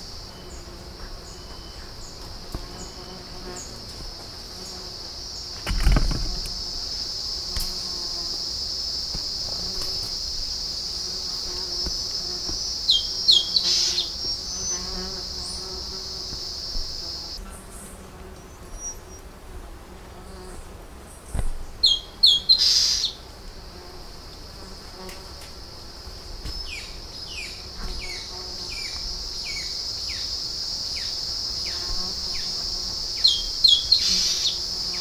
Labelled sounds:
Streak-headed Antbird (Drymophila striaticeps)
- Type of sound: song